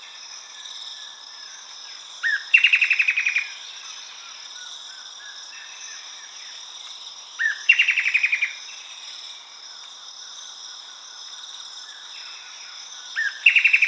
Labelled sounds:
Blackish Antbird (Cercomacroides nigrescens)
- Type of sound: song